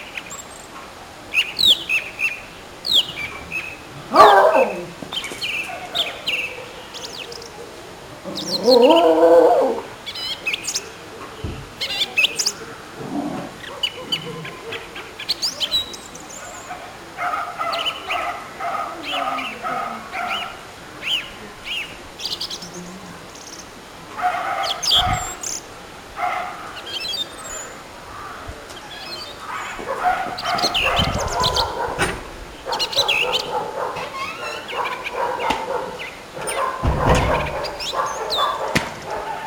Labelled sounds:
Song Thrush (Turdus philomelos)
- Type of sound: song